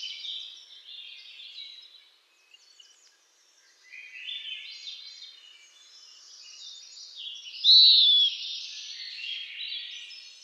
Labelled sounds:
Western Wood Pewee (Contopus sordidulus)
- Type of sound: call